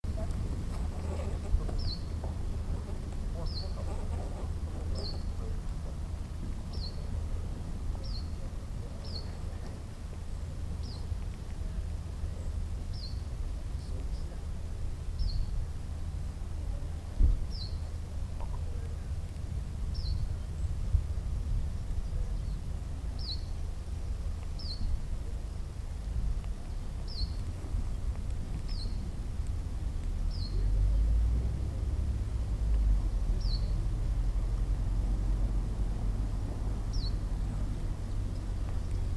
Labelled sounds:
Reichenbach's Sunbird (Anabathmis reichenbachii)
- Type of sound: call
- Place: Ankasa Lodge, Nkwanta, Jomoro, Western Region, Ghana
- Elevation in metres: 70
- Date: 2022-03-29 13:30
- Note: Feeding amongst coconut flowers at the Lodge